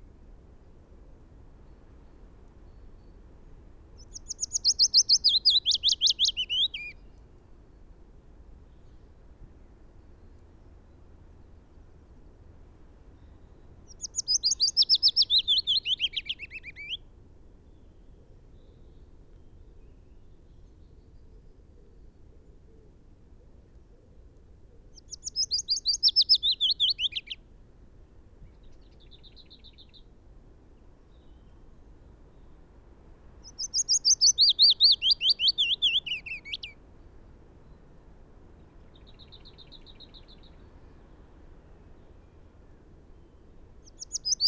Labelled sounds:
Willow Warbler (Phylloscopus trochilus)
- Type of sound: song